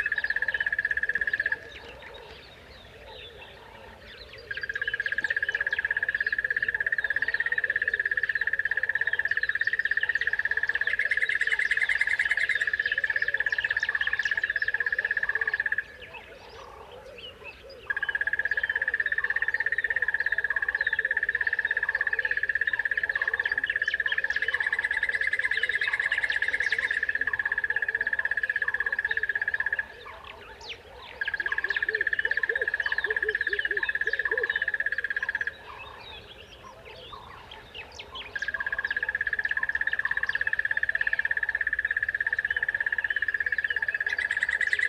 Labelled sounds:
Crested Barbet (Trachyphonus vaillantii)
- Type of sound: song